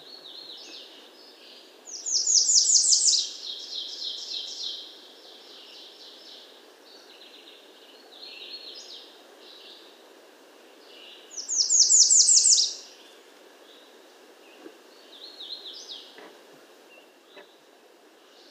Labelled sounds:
American Redstart (Setophaga ruticilla)
- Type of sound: song